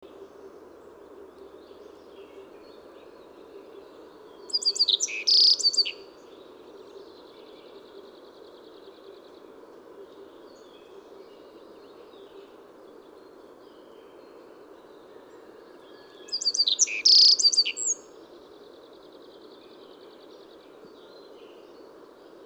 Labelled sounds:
Black-faced Bunting (Emberiza spodocephala)
- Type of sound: song
- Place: Kabansky District, Buryatia, Russian Federation
- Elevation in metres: 460
- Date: 2001-05-28 08:30